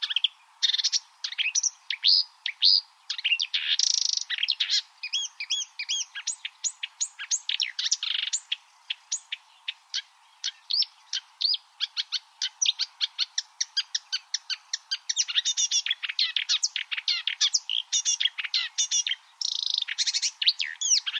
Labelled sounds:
Marsh Warbler (Acrocephalus palustris)
- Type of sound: song